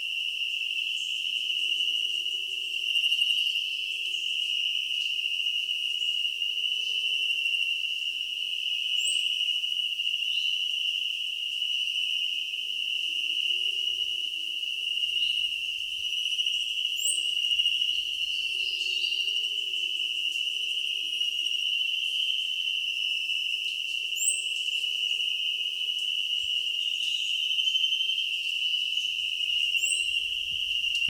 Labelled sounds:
Golden-breasted Fruiteater (Pipreola aureopectus)
- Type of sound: call